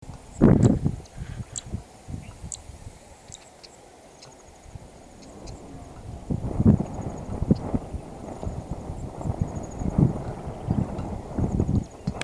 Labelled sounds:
Zitting Cisticola (Cisticola juncidis)
- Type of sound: song
- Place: saldi pond, India
- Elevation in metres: 20
- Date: 2011-09-28